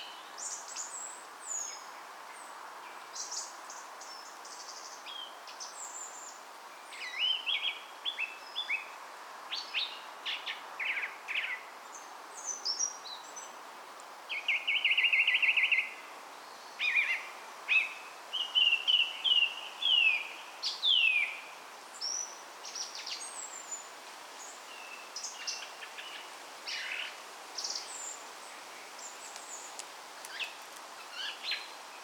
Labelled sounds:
Song Thrush (Turdus philomelos)
- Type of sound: song